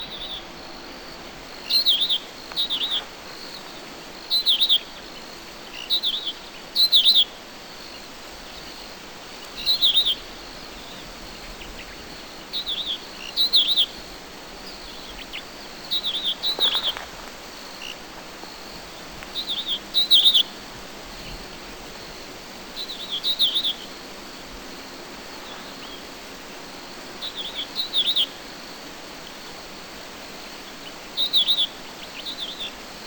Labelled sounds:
Grey-crowned Yellowthroat (Geothlypis poliocephala)
- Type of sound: call
- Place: Canyon del Sumidero, Chiapas, Mexico
- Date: 1998-11-25 07:00
- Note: ID certainty 100%. (Archiv. tape 71 side A track 13 seq. A)